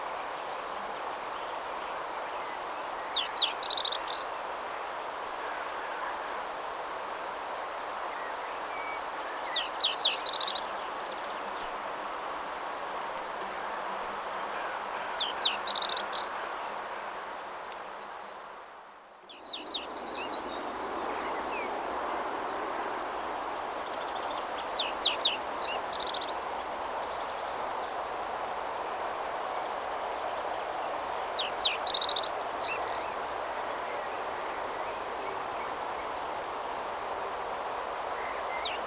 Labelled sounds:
Common Reed Bunting (Emberiza schoeniclus)
- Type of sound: song